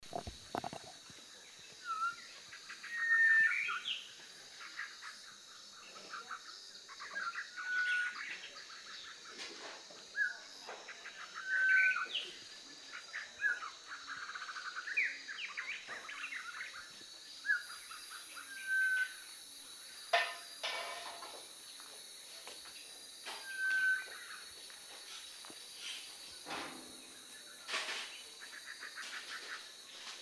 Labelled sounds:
Brown Illadopsis (Illadopsis fulvescens)
- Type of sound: song
- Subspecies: ugandae
- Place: Primate Lodge, Kibale Forest National Park, Uganda
- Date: 2010-06-24 8:22